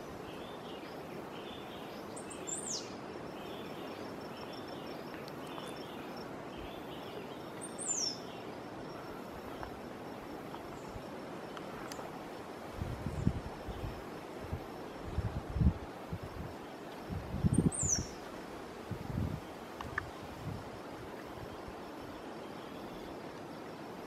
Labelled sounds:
Yellow-throated Tanager (Iridosornis analis)
- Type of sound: song